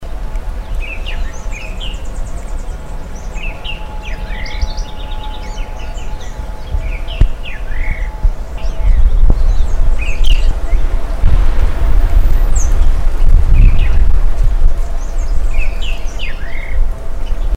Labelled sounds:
Tropical Mockingbird (Mimus gilvus)
- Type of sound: song
- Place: Cabo de la Vela (Guajira), Colombia
- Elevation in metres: 0
- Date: 2005-10-30